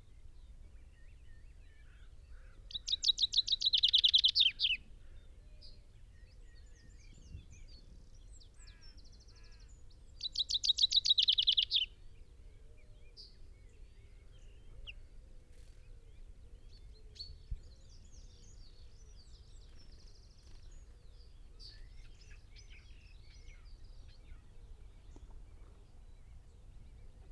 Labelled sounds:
Common Chaffinch (Fringilla coelebs)
- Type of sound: song